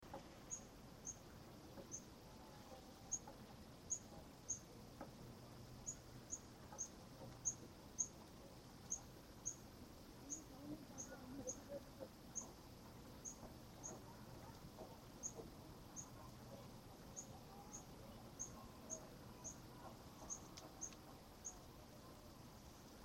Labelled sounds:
Ashy-throated Warbler (Phylloscopus maculipennis)
- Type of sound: call
- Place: Chozo Tso, West Sikkim, Sikkim, India
- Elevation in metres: 2200
- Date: 2016-01-15 10:00